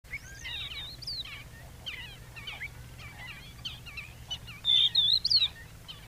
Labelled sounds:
Crested Lark (Galerida cristata)
- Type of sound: call
- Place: salinas de bonanza, sanlúcar de barrameda, cádiz, andalucía, Spain
- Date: 2016-06-18